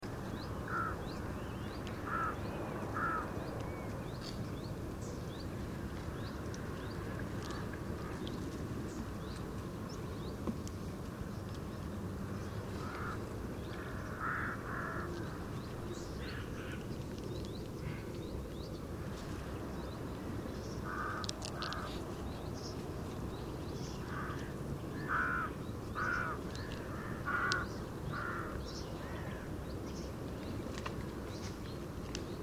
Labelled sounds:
Carrion Crow (Corvus corone)
- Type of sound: call
- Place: Versailleux, Ain, Auvergne-Rhône-Alpes, France
- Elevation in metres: 280
- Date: 2018-11-03 17:30